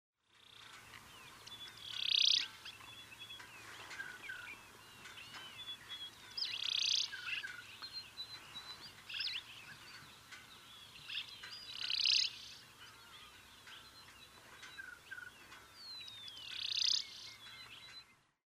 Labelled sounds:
Wailing Cisticola (Cisticola lais)
- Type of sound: song
- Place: Wakkerstroom area, Kwazulu-Natal, South Africa
- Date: 2014-11-06 06:00